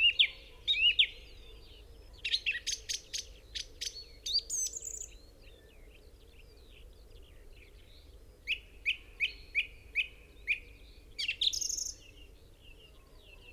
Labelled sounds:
Song Thrush (Turdus philomelos)
- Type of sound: song